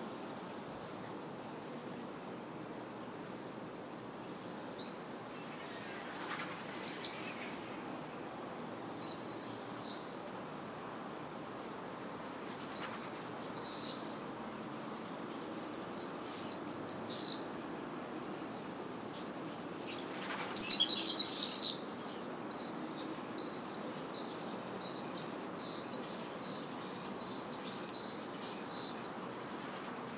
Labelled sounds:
Common Swift (Apus apus)
- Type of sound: call